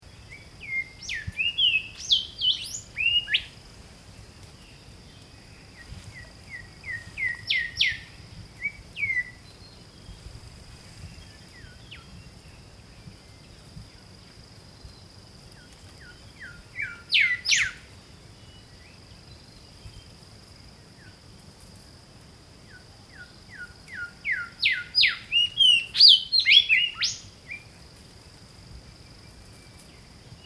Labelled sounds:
Australian Golden Whistler (Pachycephala pectoralis)
- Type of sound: song
- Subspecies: xanthoprocta
- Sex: male
- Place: Palm Glen, Norfolk Island National Park, Australia
- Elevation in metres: 190
- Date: 2022-11-17 09:45
- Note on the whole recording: Recorded in slightly longer .wav file, no cuts in section retained; normalized and converted to mp3. Locality a section of native forest near Palm Glen carpark. Several whistlers in the area, calling in mid-storey; Norfolk 'Green Parrot' feeding in area (heard c. 1' 46"). Fine weather